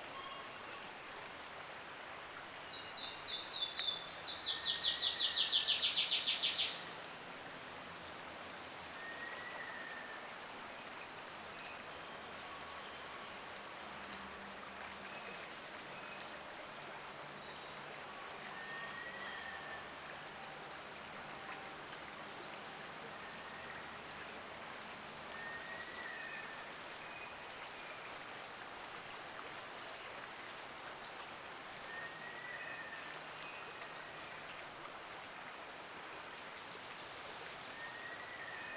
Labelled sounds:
Buff-rumped Warbler (Myiothlypis fulvicauda)
- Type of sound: song